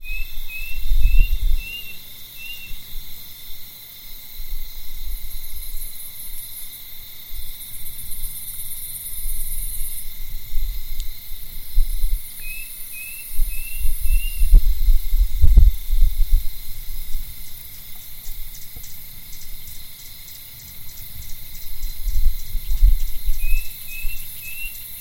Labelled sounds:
Striped Cuckoo (Tapera naevia)
- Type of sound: song
- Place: Reserva Natural Cauquitá, Colombia
- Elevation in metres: 1100
- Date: 2018-03-23 09:30